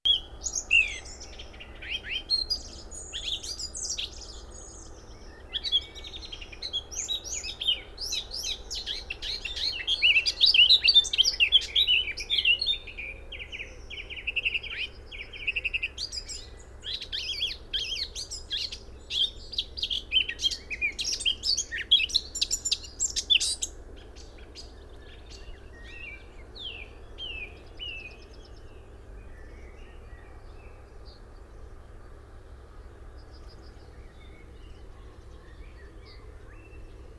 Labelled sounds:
Eurasian Blackcap (Sylvia atricapilla)
- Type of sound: song
- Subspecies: atricapilla
- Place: Ryedale District (near West Lutton), North Yorkshire, England, United Kingdom
- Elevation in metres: 100
- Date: 2018-05-05 07:00